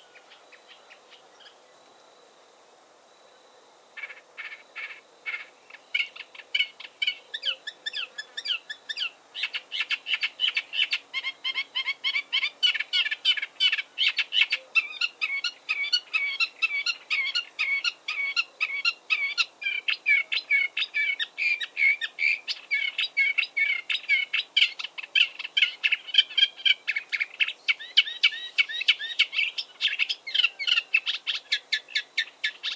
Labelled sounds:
Eurasian Reed Warbler (Acrocephalus scirpaceus)
- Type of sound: song